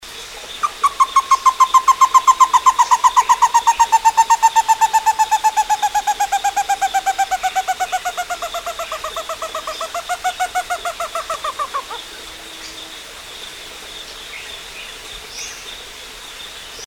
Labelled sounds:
Stresemann's Bristlefront (Merulaxis stresemanni)
- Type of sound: song
- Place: Balbina forest, Bandeira, MG, Brazil
- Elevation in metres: 700
- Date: 2007-09-23 07:15
- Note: Male, response to playback. On the ground near a small stream, with his mate close by